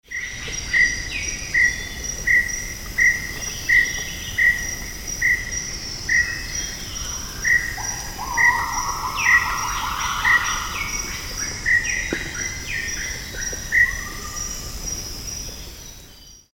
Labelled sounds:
Blue-eared Barbet (Psilopogon duvaucelii)
- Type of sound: call
- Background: (Grey-cheeked Bulbul?)
- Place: Baloi area, Maruwai-Tuhup catchment, Central Kalimantan, Indonesia
- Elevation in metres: 50
- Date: 2006-03-23 6:10
- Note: Referee whistle call. Single bird in canopy of logged mixed dipterocarp forest